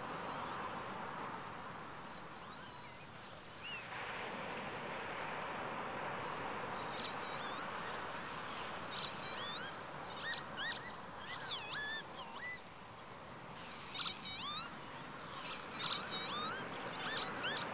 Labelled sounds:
Northern Lapwing (Vanellus vanellus)
- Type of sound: nocturnal flight call